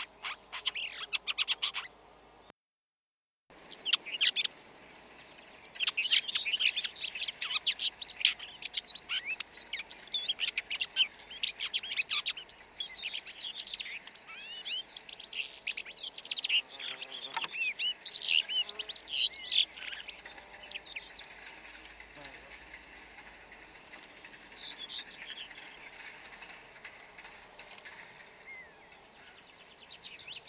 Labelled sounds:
Red-backed Shrike (Lanius collurio)